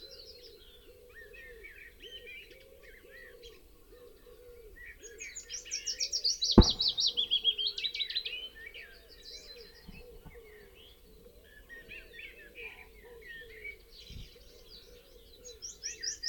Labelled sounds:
Willow Warbler (Phylloscopus trochilus)
- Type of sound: song